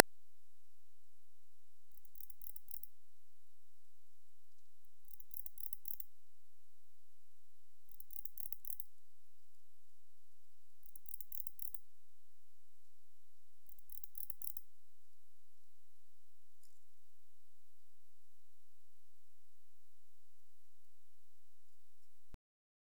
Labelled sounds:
Balkan Saw Bush-cricket (Barbitistes yersini)